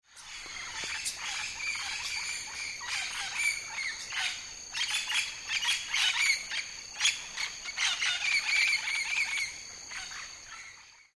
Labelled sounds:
Orange-winged Amazon (Amazona amazonica)
- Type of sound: flight call
- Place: Delta Amacuro, Tucupita, Venezuela
- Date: 2008-08-21